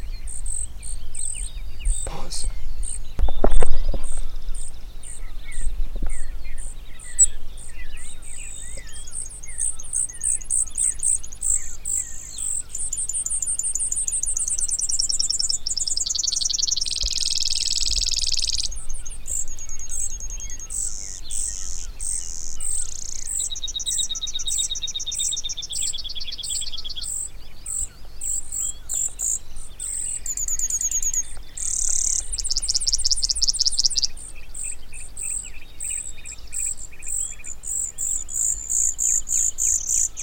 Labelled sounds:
Brewer's Sparrow (Spizella breweri)
- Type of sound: song